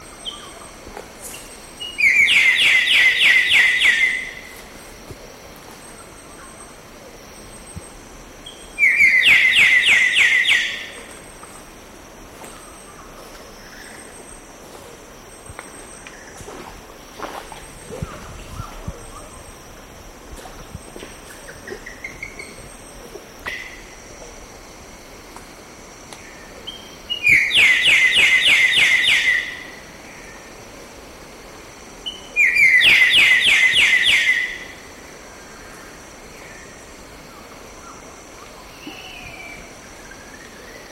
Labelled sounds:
Black-capped Lory (Lorius lory)
- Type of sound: song
- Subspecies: lory
- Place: Tangguh, West Papua, Indonesia
- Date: 2002-04-02 15:20